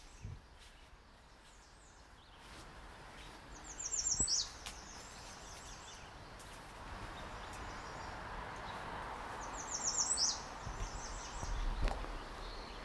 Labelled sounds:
American Redstart (Setophaga ruticilla)
- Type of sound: call, song
- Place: Williamson Lake, near Revelstoke, Columbia-Shuswap, British Columbia, Canada
- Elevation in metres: 460
- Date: 2017-05-31 13:00
- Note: I need help with ID please